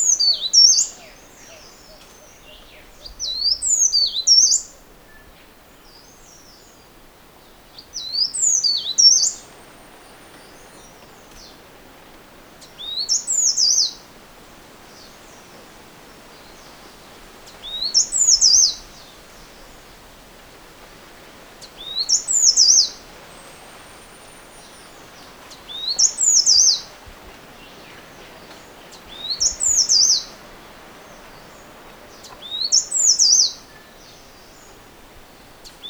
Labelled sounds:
Rote Leaf Warbler (Phylloscopus rotiensis)
- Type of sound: song
- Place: Daurendale, Rote island, Indonesia
- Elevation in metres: 90
- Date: 2013-12-12 13:46
- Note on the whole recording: Distinct Phyllo described as a new species meanwhile (Ng et al. 2018)